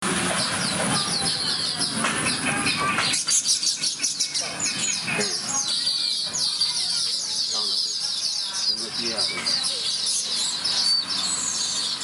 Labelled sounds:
Baya Weaver (Ploceus philippinus)
- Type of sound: call
- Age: adult
- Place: Wakema (near Shwelaung), Myaungmya, Ayeyarwady, Myanmar
- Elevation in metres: 0
- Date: 2018-08-11 17:30